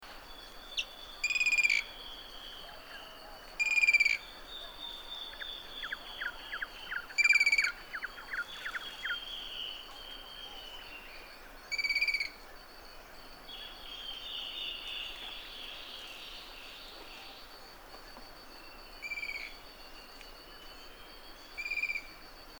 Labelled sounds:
White-bellied Pygmy Tyrant (Myiornis albiventris)
- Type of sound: song
- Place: Shaime cutoff road, Zamora-Chinchipe, Ecuador
- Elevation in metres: 940
- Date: 2011-08-13 07:50
- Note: natural vocalization; this species was only recently found in Ecuador, at this site. Picture by Roger Ahlman: